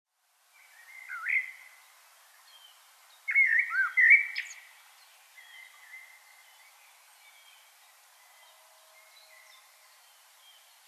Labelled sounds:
Common Blackbird (Turdus merula)
- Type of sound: song
- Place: Madonas novads, Vidzeme, Latvia
- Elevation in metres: 100
- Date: 2017-05-07 17:30